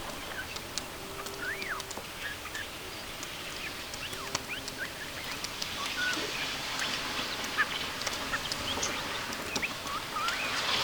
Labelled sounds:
Siberian Jay (Perisoreus infaustus)
- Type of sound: imitation, subsong, mimicry/imitation
- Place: Nipfjället, Dalarna, Sweden
- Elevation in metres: 900
- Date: 2016-03-13 12:00